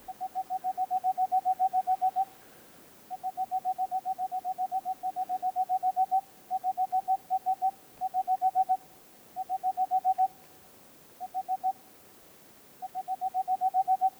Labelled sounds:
Boreal Owl (Aegolius funereus)